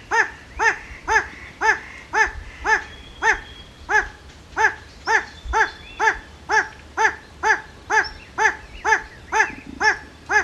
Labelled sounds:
Satyr Tragopan (Tragopan satyra)